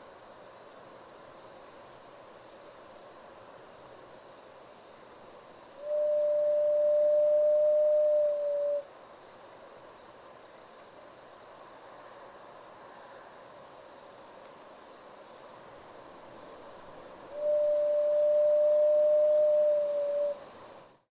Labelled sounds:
Buff-spotted Flufftail (Sarothrura elegans)
- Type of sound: song